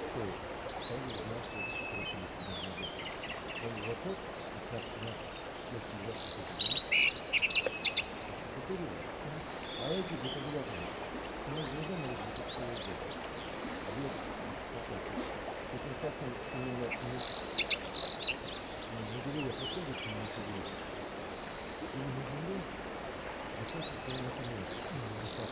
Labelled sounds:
Black-faced Bunting (Emberiza spodocephala)
- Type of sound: song